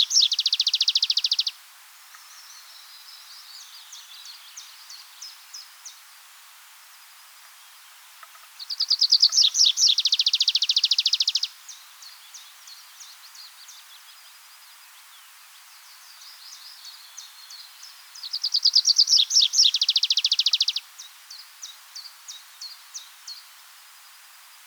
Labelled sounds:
Tree Pipit (Anthus trivialis)
- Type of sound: song